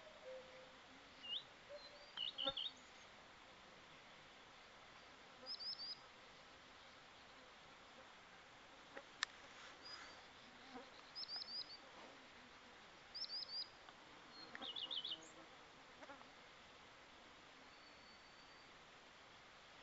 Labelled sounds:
Common Redstart (Phoenicurus phoenicurus)